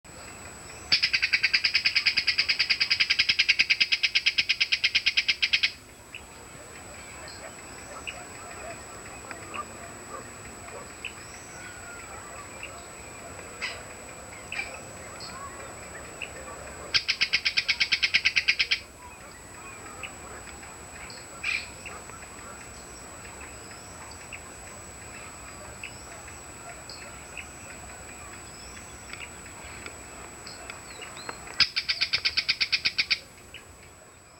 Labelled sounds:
Ringed Kingfisher (Megaceryle torquata)
- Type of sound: alarm call
- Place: Brazil RPPN Pontal da Barra - Pelotas, Rio Grande do Sul, Brazil
- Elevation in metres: 0